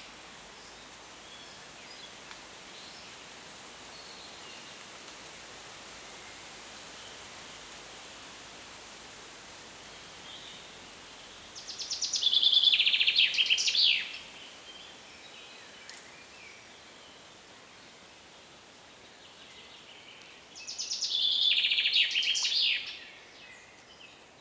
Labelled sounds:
Common Chaffinch (Fringilla coelebs)
- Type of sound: song